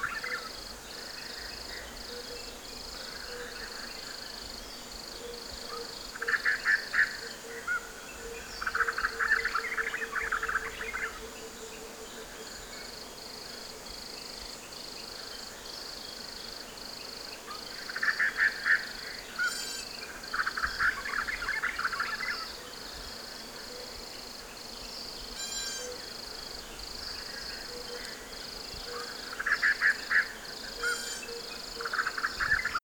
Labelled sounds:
Little Greenbul (Eurillas virens)
- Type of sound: song